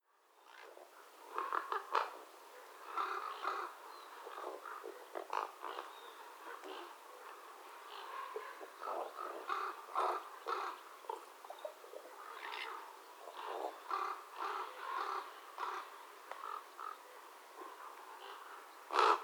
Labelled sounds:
Northern Raven (Corvus corax)
- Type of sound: call, various calls
- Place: Gmina Wyrzysk (near Ostrówek), Powiat pilski, wielkopolskie, Poland
- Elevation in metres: 50
- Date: 2019-08-22 13:02